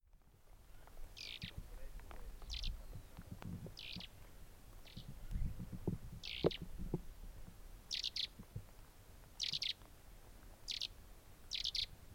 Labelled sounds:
Turkestan Short-toed Lark (Alaudala heinei)
- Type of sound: flight call
- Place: Jonkeldi road, Jondor District, Bukhara Region, Uzbekistan
- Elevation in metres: 180
- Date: 2019-06-02 09:30
- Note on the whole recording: Repeated series of calls given by bird repeatedly flying around area and then settling on bare snag c4' above ground